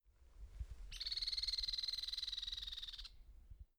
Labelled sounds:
Striped Woodpecker (Veniliornis lignarius)
- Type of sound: call
- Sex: female
- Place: Quebrada Estero San Gerónimo, Algarrobo, Región de Valparaíso, Chile
- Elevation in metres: 20
- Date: 2017-04-08 09:30